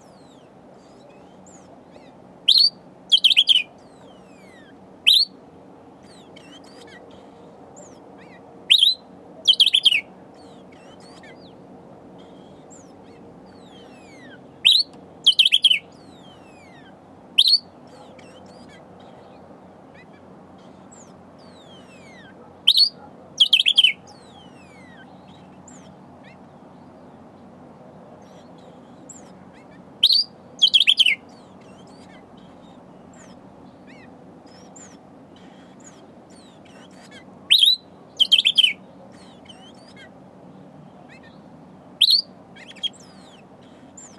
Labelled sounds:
Sombre Greenbul (Andropadus importunus)
- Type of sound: song